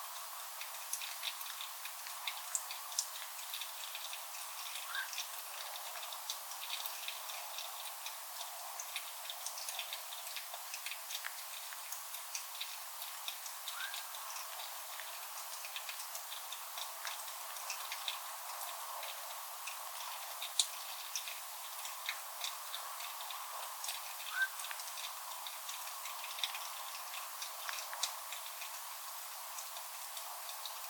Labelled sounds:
Black-crowned Night Heron (Nycticorax nycticorax)
- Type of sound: nocturnal flight call